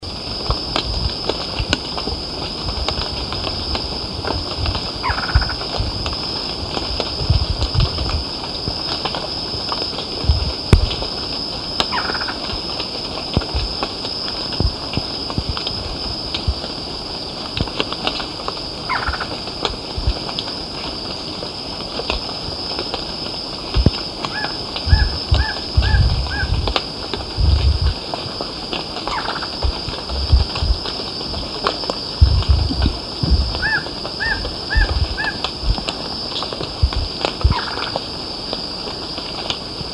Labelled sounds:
Uniform Antshrike (Thamnophilus unicolor)
- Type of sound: call, song
- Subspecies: grandior
- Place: Morona-Santiago: w-slope Cord. de Cutucú, Ecuador
- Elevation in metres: 1775
- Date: 2002-08-17 14:40